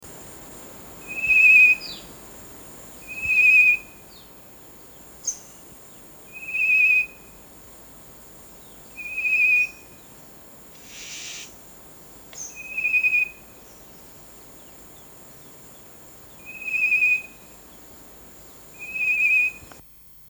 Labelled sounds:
White-capped Monarch (Monarcha richardsii)
- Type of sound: song
- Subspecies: richardsii
- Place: Maravari, Vella Lavella, Solomon Islands
- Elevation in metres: 20